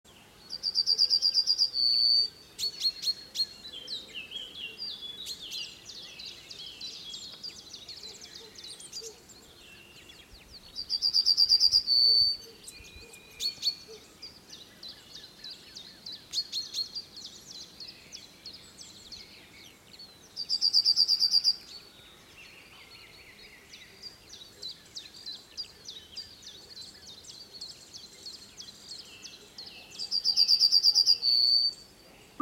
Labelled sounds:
Yellowhammer (Emberiza citrinella)
- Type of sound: song
- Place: Neman, Nemanskiy rayon, Kaliningradskaya oblast', Russian Federation
- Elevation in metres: 30
- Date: 2016-04-20 07:00